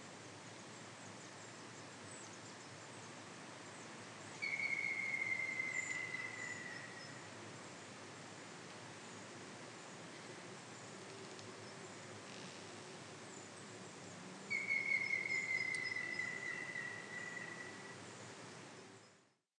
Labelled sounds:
Grey-headed Woodpecker (Picus canus)
- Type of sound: song